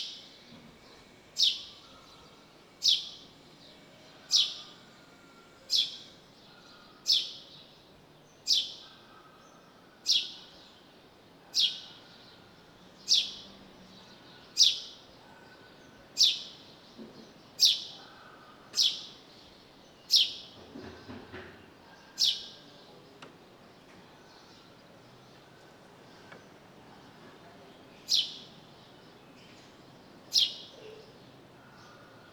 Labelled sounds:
House Sparrow (Passer domesticus)
- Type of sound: call